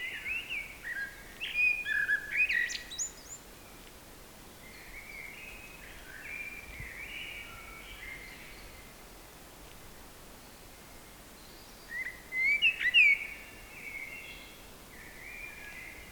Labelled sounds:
Common Blackbird (Turdus merula)
- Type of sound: song